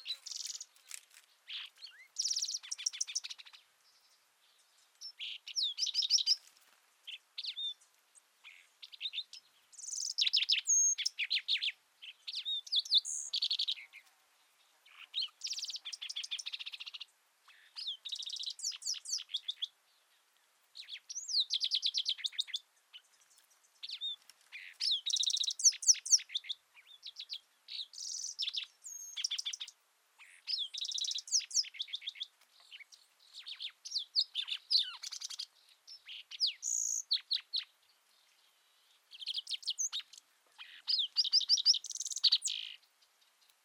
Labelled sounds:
Green-tailed Towhee (Pipilo chlorurus)
- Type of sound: song